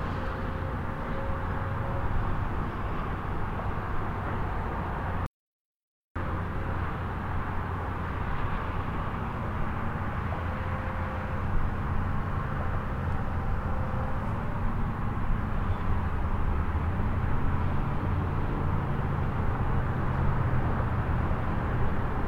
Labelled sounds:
Yellow-crowned Night Heron (Nyctanassa violacea)
- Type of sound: call